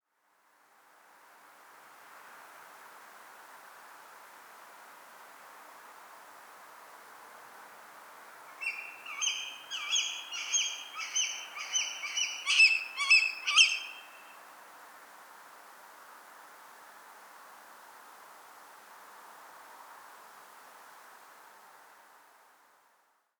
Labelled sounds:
Tawny Owl (Strix aluco)
- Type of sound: alarm call
- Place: Tartu, Tartu City, Tartu maakond, Estonia
- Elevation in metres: 70
- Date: 2022-10-02 23:00